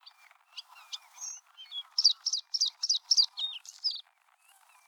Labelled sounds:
Bluethroat (Luscinia svecica)
- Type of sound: song
- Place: De Ronde Venen (near Waverveen), De Ronde Venen, Utrecht, Netherlands
- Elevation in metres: -10
- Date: 2014-04-02 13:57
- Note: Fragment